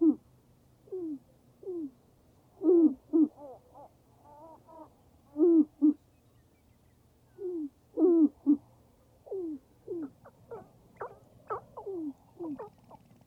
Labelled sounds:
Sharp-tailed Grouse (Tympanuchus phasianellus)
- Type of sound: song